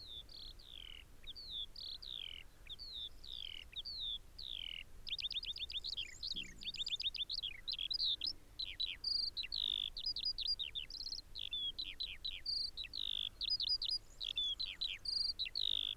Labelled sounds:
Eurasian Skylark (Alauda arvensis)
- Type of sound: song